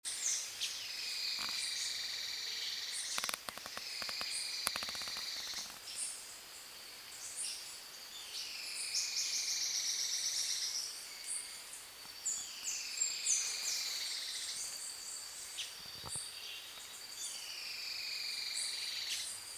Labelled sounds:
White-throated Spadebill (Platyrinchus mystaceus)
- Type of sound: song
- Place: Porto Ferreira - Sao Paulo State, Brazil
- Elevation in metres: 600
- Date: 2012-08-10
- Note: Understory species in semideciduous forest